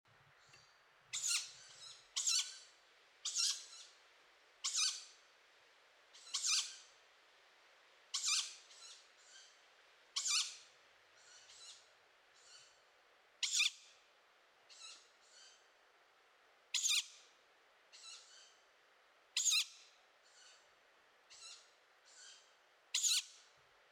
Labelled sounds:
Tawny Owl (Strix aluco)
- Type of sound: begging call, call
- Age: juvenile
- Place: Great Britain, Highland Council, Scotland, United Kingdom
- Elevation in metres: 240
- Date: 2020-06-14 00:04
- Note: This is the same brood as XC570280